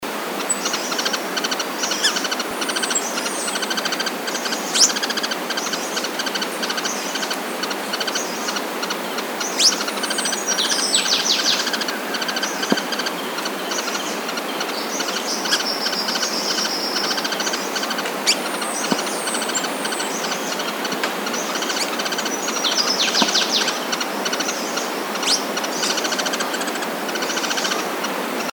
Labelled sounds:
Striated Softtail (Thripophaga macroura)
- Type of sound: song?
- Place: Boa Nova, Wet Forest, state of Bahia, Brazil
- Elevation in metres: 750
- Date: 2007-09-21 08:35
- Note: Continual chatter from one bird, possibly responding to my playback from 30 min earlier